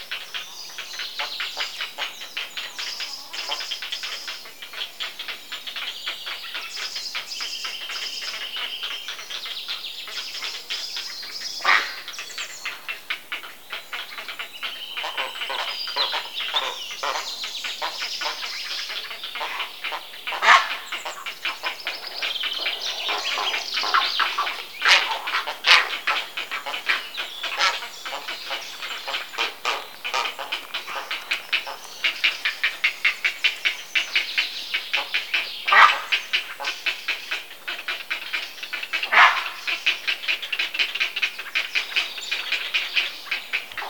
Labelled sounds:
Grey Heron (Ardea cinerea)